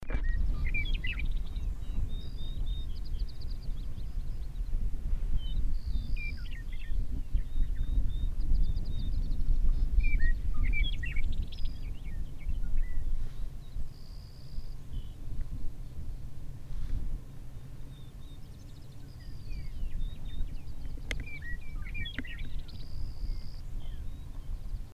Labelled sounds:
Western Meadowlark (Sturnella neglecta)
- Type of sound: song
- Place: Kevin Rim, Toole County, Montana, United States
- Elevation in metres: 1200
- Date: 2015-05-04 05:20